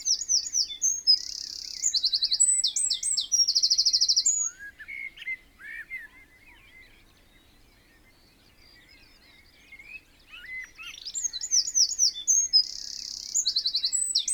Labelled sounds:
Common Blackbird (Turdus merula)